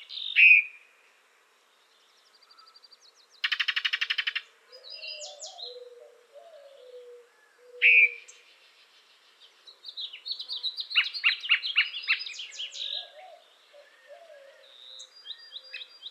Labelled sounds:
Yellow-breasted Chat (Icteria virens)
- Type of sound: song